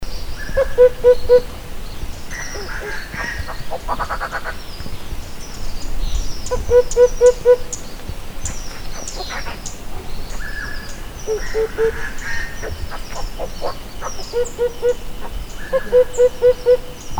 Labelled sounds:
Himalayan Cuckoo (Cuculus saturatus)
- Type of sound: call
- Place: Trongsa, Trongsa, Bhutan
- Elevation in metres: 3000
- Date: 2020-05-11 10:00